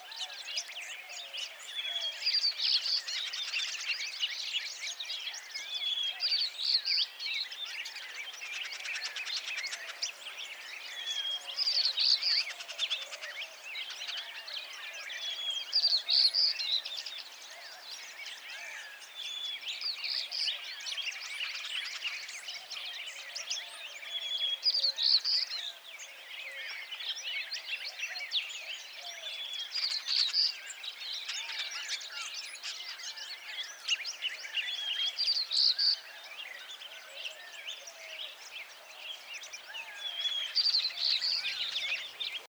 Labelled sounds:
White-crowned Sparrow (Zonotrichia leucophrys)
- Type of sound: song